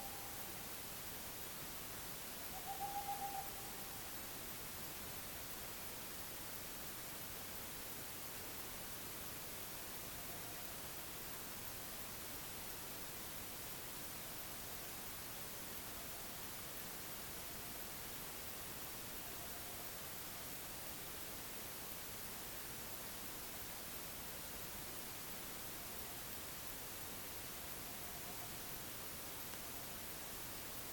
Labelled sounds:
Boreal Owl (Aegolius funereus)